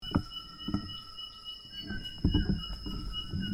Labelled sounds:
Yellow-throated Nicator (Nicator vireo)
- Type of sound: song
- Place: Mbam et Djerem National Park, WCS research station for Chimpanzee studies, main camp, Cameroon
- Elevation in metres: 750
- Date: 2019-03-04 08:30